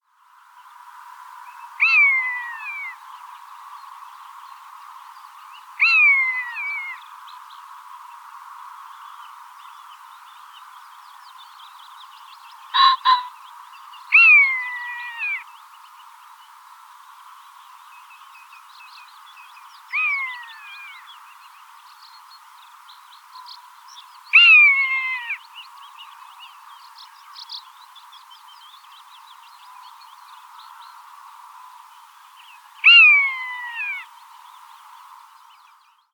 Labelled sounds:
Common Buzzard (Buteo buteo)
- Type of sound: call
- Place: Fiel-Sued, Dithmarschen, Schleswig-Holstein, Germany
- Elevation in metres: 1
- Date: 2011-04-11
- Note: in wet pastures